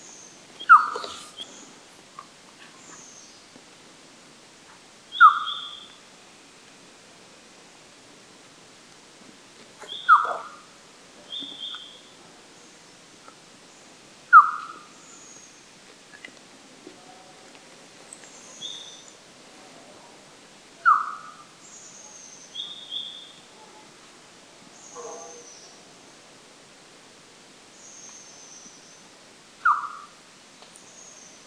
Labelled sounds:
Blue-rumped Pitta (Hydrornis soror)
- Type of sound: call
- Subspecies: tonkinensis
- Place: Nho Quan, Ninh Bình, Vietnam
- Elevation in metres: 340
- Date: 2016-03-07 08:10